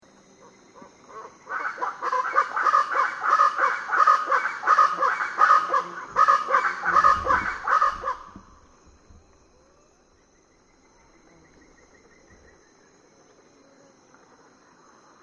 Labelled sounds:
Little Chachalaca (Ortalis motmot)
- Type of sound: song
- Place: Foengoe Island, Coppename River, Suriname
- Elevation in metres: 30
- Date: 2014-03-02 06:00
- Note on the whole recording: Several groups calling in response to each other